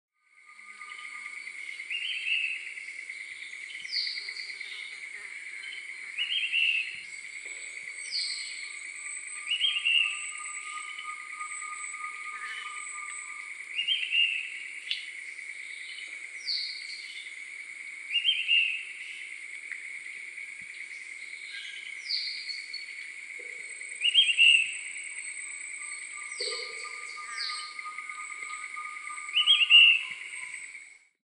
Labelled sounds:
Tiny Tyrant-Manakin (Tyranneutes virescens)
- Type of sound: song
- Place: Mozeskreek area, W Suriname, Suriname
- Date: 2014-03-14